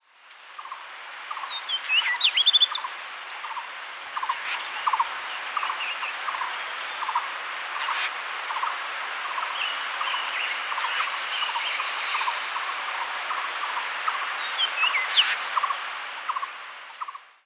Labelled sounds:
Jerdon's Bush Chat (Saxicola jerdoni)
- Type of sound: song
- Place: Phu Chi Dao, Wiang Kaen District, Chiang Rai, Thailand
- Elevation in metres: 1640
- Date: 2023-02-05 13:23
- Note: Not seen singing but a male was seen advertising in the exact location